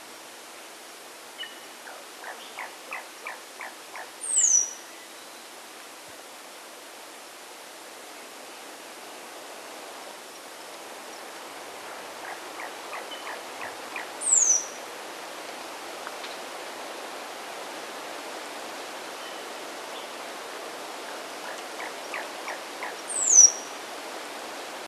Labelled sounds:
Shiny Cowbird (Molothrus bonariensis)